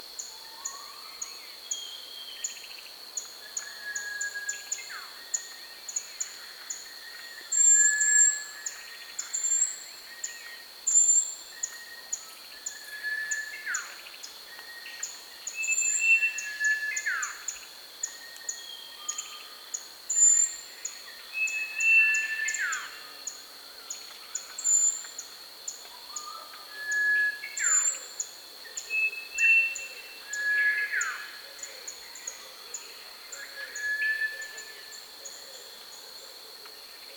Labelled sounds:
Green Twinspot (Mandingoa nitidula)
- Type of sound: call, song
- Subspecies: schlegeli
- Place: Ngogo Research Camp, Kibale National Park, Kabarole, Western Region, Uganda
- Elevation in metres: 1400
- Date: 2013-03-05 07:45